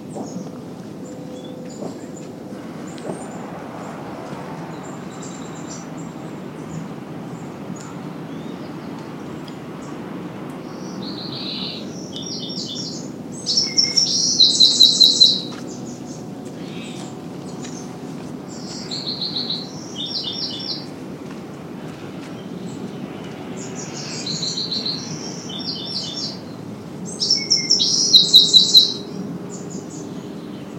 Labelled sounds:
Bewick's Wren (Thryomanes bewickii)
- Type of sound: song